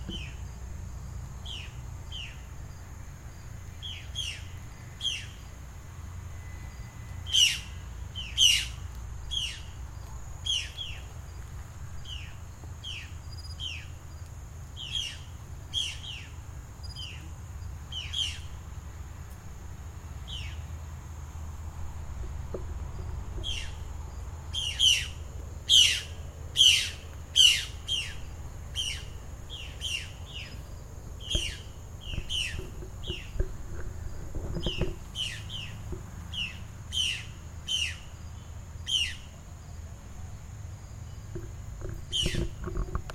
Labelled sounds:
Violaceous Jay (Cyanocorax violaceus)